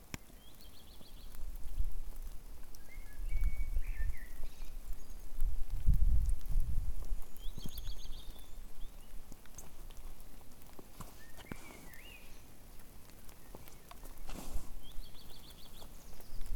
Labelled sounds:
Common Redstart (Phoenicurus phoenicurus)
- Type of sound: song
- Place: Great Britain (near Over Haddon), Derbyshire, England, United Kingdom
- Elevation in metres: 240
- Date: 2021-05-08 06:30